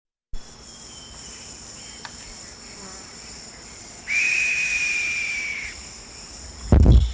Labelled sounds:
White-throated Woodpecker (Piculus leucolaemus)
- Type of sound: alarm?
- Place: Cocha Cashu, Madre de Dios, Peru
- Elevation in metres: 250
- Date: 2006-04-25